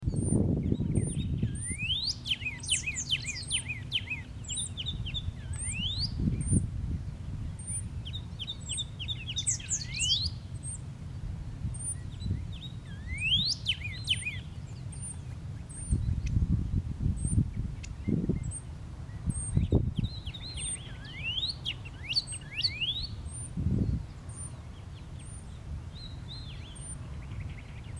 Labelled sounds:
Vermilion Cardinal (Cardinalis phoeniceus)
- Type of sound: call
- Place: Laguna Las Maritas N.P., Playa El Yaque - Isla Margarita, Venezuela
- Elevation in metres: 0
- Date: 2012-07-12
- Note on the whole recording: Male calling and 2 females respond flying close by